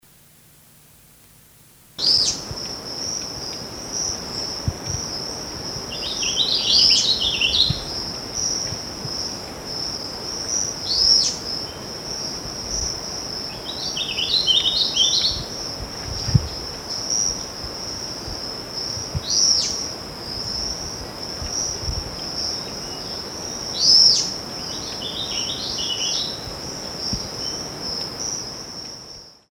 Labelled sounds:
Brown-capped Vireo (Vireo leucophrys)
- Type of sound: call, song
- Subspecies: josephae
- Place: Carchi: Chilma, Ecuador
- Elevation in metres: 1955
- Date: 2002-03-07 13:30